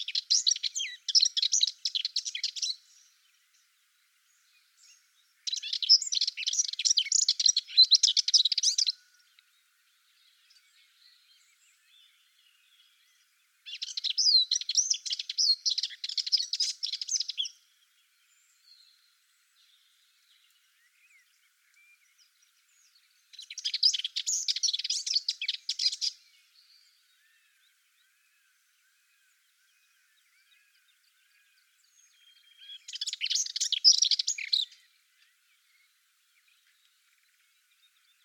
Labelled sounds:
Eastern Subalpine Warbler (Curruca cantillans)
- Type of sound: song